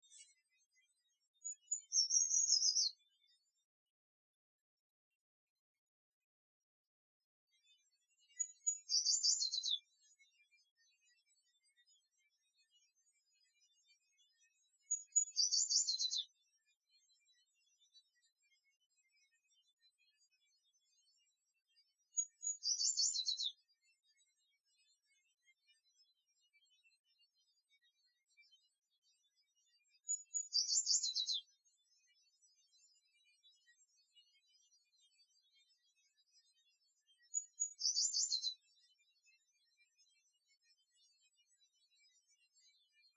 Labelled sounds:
Sulphur-breasted Warbler (Phylloscopus ricketti)
- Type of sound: song
- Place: Huangshan Shi, Anhui Sheng, China
- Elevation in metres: 700
- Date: 2015-06-01 11:00
- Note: The sound is filtered to remove noise